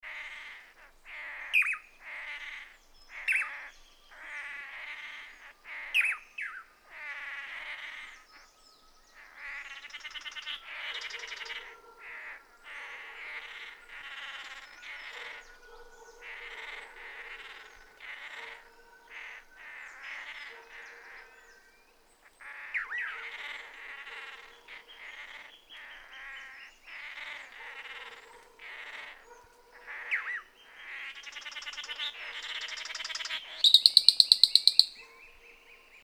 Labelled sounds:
Blue Manakin (Chiroxiphia caudata)
- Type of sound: lek
- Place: Trilha do Portal do Céu, Patrimonio da Penha-ES, Espírito Santo, Brazil
- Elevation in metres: 850
- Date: 2016-09-20 07:40
- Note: remarks:Pelo menos 3 machos visualizados; habitat:Mata Atlântica; recorder:Sony PCM-M10; microphone:Sennheiser ME-066; volume setting:4.; weather:Nublado